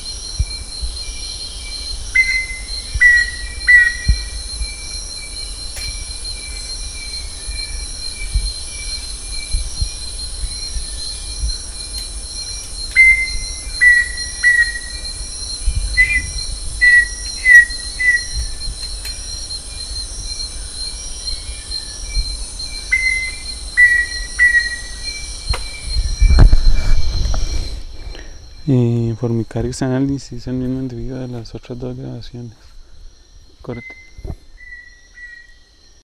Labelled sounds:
Black-faced Antthrush (Formicarius analis)
- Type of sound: song